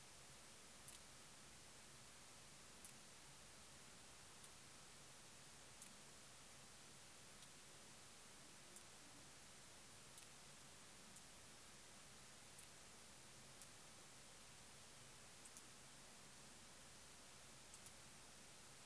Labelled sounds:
Speckled Bush-cricket (Leptophyes punctatissima)
- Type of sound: calling song